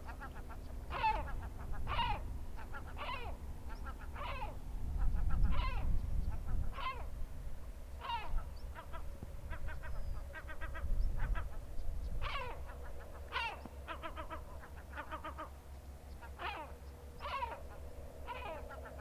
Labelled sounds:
Great Black-backed Gull (Larus marinus)
- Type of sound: alarm call